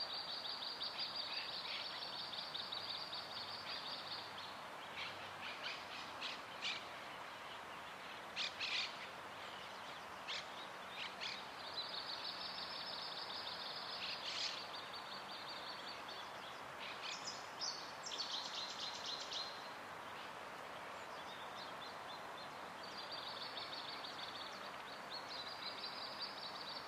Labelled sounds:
Little Grebe (Tachybaptus ruficollis)
- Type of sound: begging call